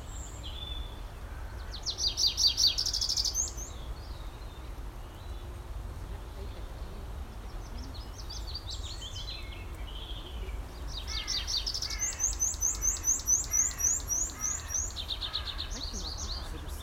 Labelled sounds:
Tree Pipit (Anthus trivialis)
- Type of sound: song